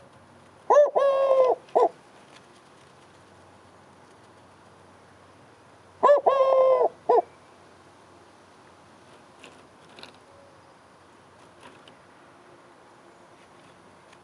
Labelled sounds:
Eurasian Collared Dove (Streptopelia decaocto)